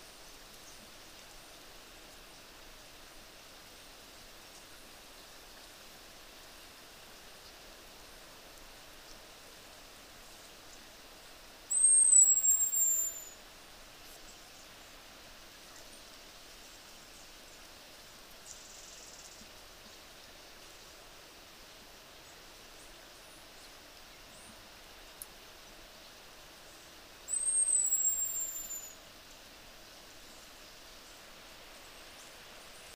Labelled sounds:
Barred Fruiteater (Pipreola arcuata)
- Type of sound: call